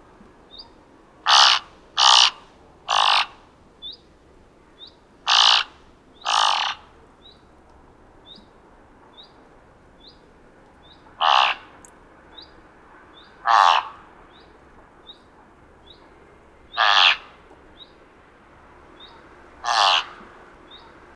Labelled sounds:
Thick-billed Raven (Corvus crassirostris)
- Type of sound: call